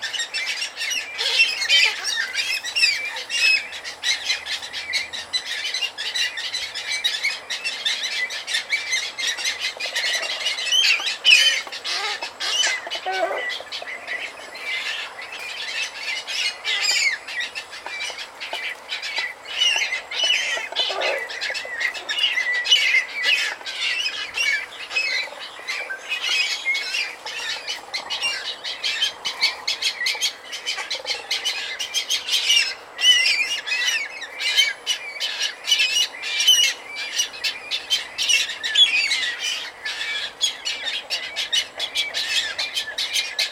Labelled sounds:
Western Cattle Egret (Bubulcus ibis)
- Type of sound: begging call